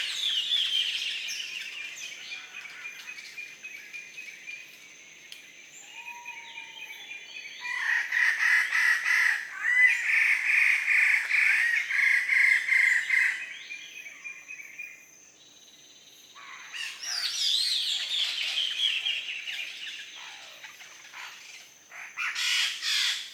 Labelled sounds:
Standardwing (Semioptera wallacii)
- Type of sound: song